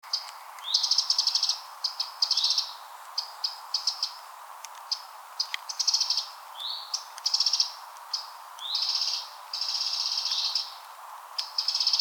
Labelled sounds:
Eurasian Wren (Troglodytes troglodytes)
- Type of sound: alarm call
- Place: h Germany Augsburg-Siebentischwald-bei Holzschlag Geräumt
- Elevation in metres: 508
- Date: 2011-07-25 08:00